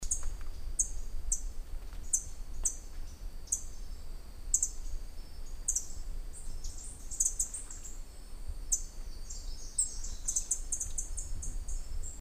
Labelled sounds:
Tacarcuna Bush Tanager (Chlorospingus tacarcunae)
- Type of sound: call
- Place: Cuchilla del Lago, cuenca río Bonito, Corregimiento de Balboa, Unguía, Chocó, Colombia
- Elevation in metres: 1150
- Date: 2010-08-06 09:30
- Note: Familiar group in cloud forest understory